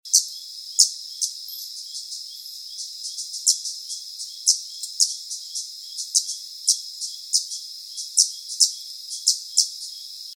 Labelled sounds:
Tooth-billed Hummingbird (Androdon aequatorialis)
- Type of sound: call
- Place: RNA Arrierito Anioqueño, Colombia
- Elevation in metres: 1600
- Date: 2013-03-19